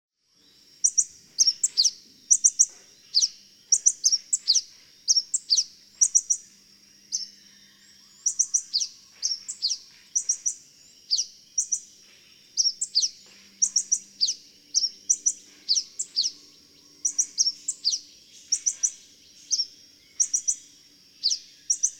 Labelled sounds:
Van Hasselt's Sunbird (Leptocoma brasiliana)
- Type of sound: song
- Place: Rainforest Discovery Center, Sepilok, Sabah, Borneo, Malaysia
- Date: 2017-02-10 06:45